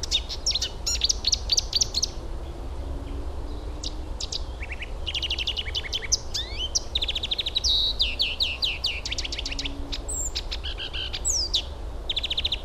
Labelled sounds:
Marsh Warbler (Acrocephalus palustris)
- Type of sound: song